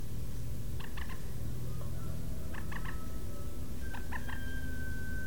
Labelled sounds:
Common Moorhen (Gallinula chloropus)
- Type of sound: flight call, nocturnal flight call
- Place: Great Britain (near Hunmanby), North Yorkshire, England, United Kingdom
- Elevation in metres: 60
- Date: 2021-02-26 03:00